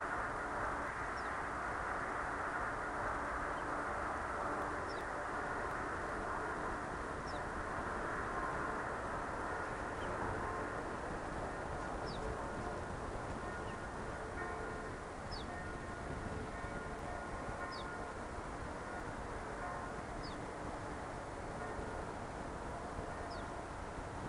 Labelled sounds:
Ortolan Bunting (Emberiza hortulana)
- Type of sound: flight call
- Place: Hochfläche östlich Hochdorf an der Enz bei Ludwigsburg, Baden-Württemberg, Germany
- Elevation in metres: 340
- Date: 2022-08-30 07:03
- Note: Migrating southwest